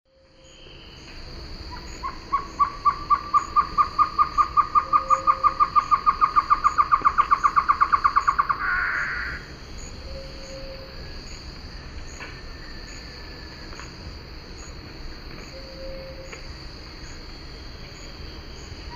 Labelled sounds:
Great Antshrike (Taraba major)
- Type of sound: song
- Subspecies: melanurus
- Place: Sucumbíos: 'La Selva Jungle Lodge', n bank Río Napo, Ecuador
- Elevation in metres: 220